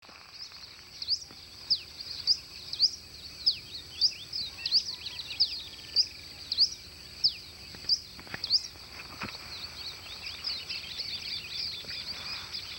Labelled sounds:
Black-and-rufous Warbling Finch (Poospiza nigrorufa)
- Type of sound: song
- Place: RPPN Pontal da Barra - Pelotas, Rio Grande do Sul, Brazil
- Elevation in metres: 0